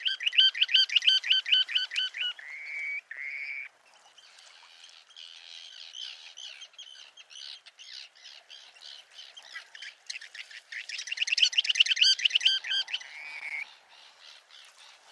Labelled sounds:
Purple Sandpiper (Calidris maritima)
- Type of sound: call, song
- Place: Ny-Ålesund, Svalbard, Norway
- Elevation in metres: 10
- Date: 2014-07-12 06:30
- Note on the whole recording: H6 Telinga stereo mic